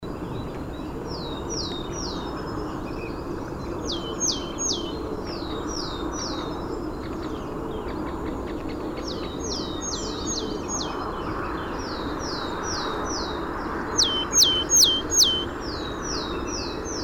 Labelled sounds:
Willow Tit (Poecile montanus)
- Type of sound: song
- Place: Haaksbergerveen (near Haaksbergen), Haaksbergen, Overijssel, Netherlands
- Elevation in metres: 40
- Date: 2019-01-03 09:15
- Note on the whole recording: One singing bird in the fg, another in bg